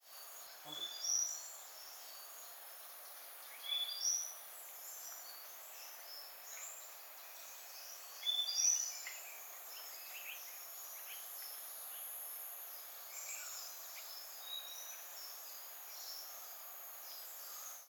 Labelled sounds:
Large-billed Leaf Warbler (Phylloscopus magnirostris)
- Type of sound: call
- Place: Thattekad Bird Sanctuary--Urulanthanni, Idukki County, Kerala, India
- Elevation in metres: 60
- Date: 2018-02-14 09:00